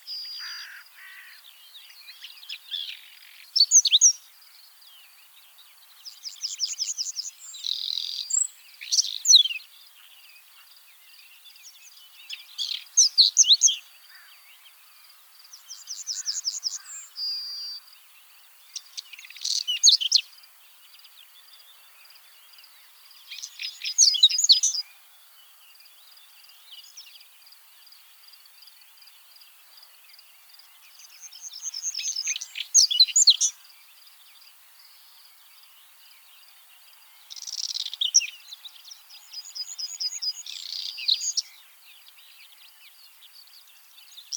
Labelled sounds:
Whinchat (Saxicola rubetra)